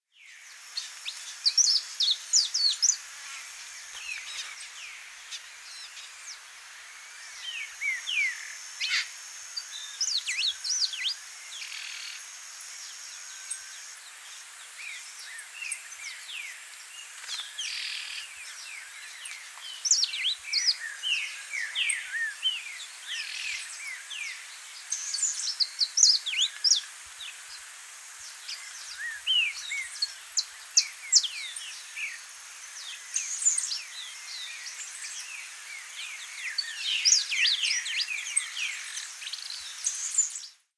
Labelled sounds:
Saffron Finch (Sicalis flaveola)
- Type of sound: song
- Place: Jaén area, Cajamarca, Peru
- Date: 2007-12-26 15:00
- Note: ID certainty 80%. (Archiv. tape 522 side A track 67 seq. A)